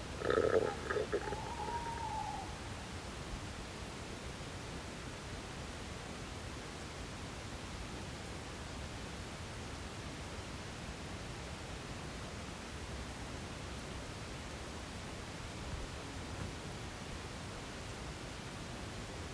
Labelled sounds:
Tawny Owl (Strix aluco)